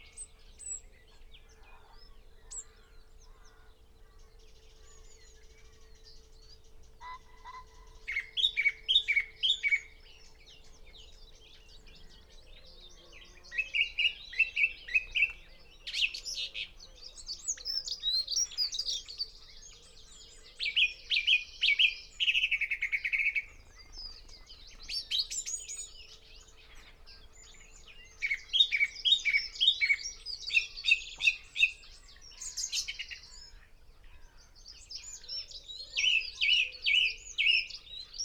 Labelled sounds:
Song Thrush (Turdus philomelos)
- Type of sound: song